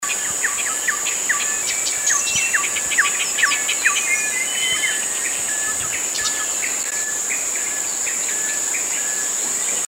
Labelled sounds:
Bold-striped Tit-Babbler (Mixornis bornensis)
- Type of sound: call, song
- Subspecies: montanus
- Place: Lower Kinabatangan River, Sabah, Borneo, Malaysia
- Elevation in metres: 0
- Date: 2009-08-07
- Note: several birds in mixed forest next to the river